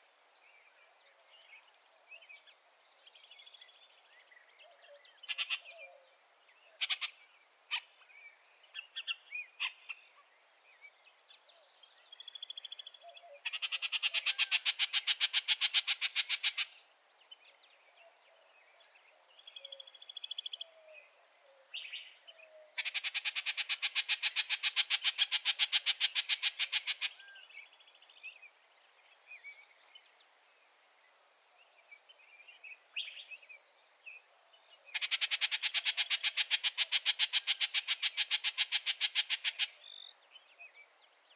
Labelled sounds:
Bullock's Oriole (Icterus bullockii)